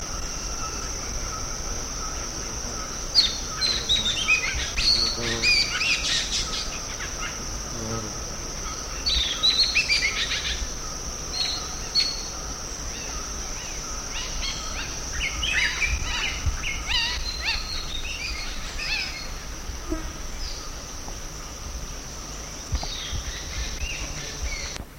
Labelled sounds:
Sri Lanka Drongo (Dicrurus lophorinus)
- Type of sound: song
- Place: Sinharaja, Sri Lanka
- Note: Previously published on AVoCet as AV5069. Certainty: 100%. ID determined by: not specifically indicated; recordist normally sees birds recorded and indicates if any question. GPS: Estimate from Google Earth. Recorded 2-5 May 1997